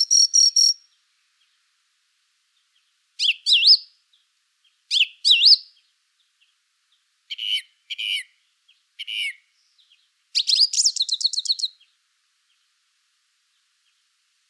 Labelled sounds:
Song Thrush (Turdus philomelos)
- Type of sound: song